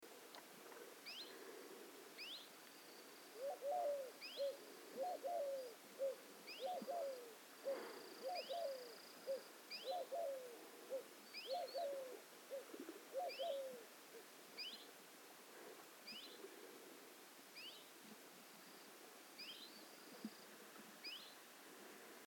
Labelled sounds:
Common Chiffchaff (Phylloscopus collybita)
- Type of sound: call
- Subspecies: collybita
- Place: Muntasar oasis, Oman
- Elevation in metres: 50
- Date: 2010-01-29 07:01